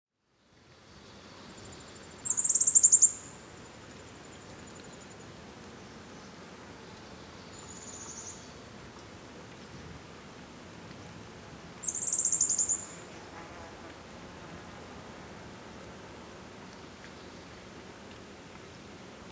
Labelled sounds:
Rusty-flanked Treecreeper (Certhia nipalensis)
- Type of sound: song
- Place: near Mangengoth, Helambu region, Nepal
- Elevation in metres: 3300
- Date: 2023-03-09 08:30